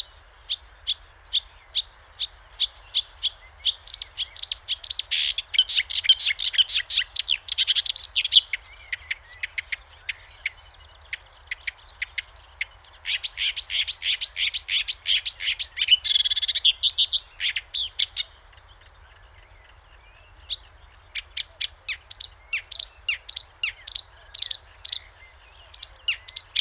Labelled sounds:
Marsh Warbler (Acrocephalus palustris)
- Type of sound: song